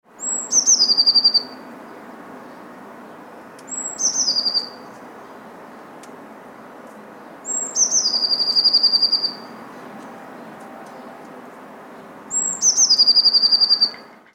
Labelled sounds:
Eurasian Blue Tit (Cyanistes caeruleus)
- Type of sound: song
- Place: Wipstrik, Zwolle, Overijssel, Netherlands
- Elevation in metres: 0
- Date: 2012-04-10 10:30